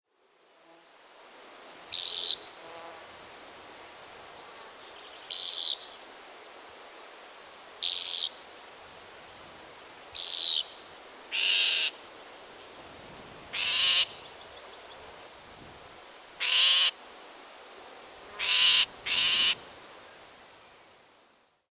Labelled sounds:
Great Grey Shrike (Lanius excubitor)
- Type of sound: call
- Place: Piaski, Podlaskie Voivodeship, Poland
- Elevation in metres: 110
- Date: 2015-07-02 16:00